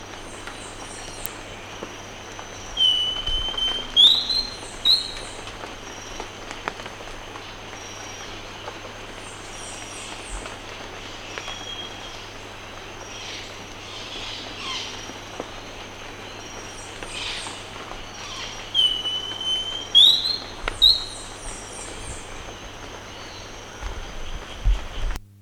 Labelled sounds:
Northern Schiffornis (Schiffornis veraepacis)
- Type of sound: song
- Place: Bilsa Research Station, Ecuador
- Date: 2002-10-10 07:20
- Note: Perch height 5 m. Distance to mike: 15 m. two songs by a single bird. Habitat: Evergreen foothill forest, Secondary growth, Roadside. Ref: EC05B240